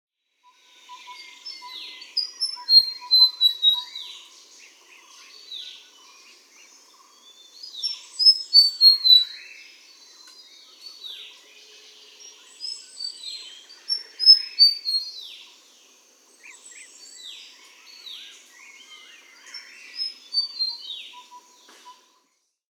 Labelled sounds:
White-throated Fantail (Rhipidura albicollis)
- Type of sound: song
- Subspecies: atrata
- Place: Fraser's Hill, Pahang, Malaysia
- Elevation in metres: 1200
- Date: 2019-09-15 08:00